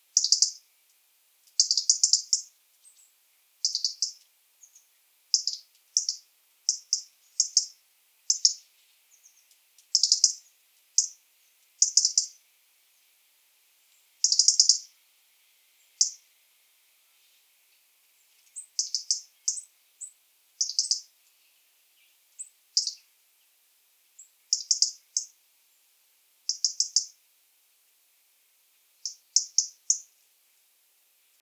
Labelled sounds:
European Robin (Erithacus rubecula)
- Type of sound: call